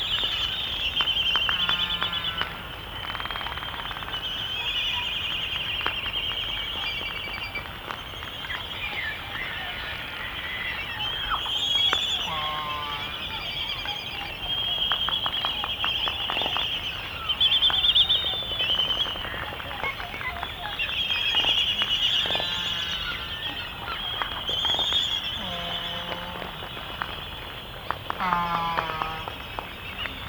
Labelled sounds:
Laysan Albatross (Phoebastria immutabilis)
- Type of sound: call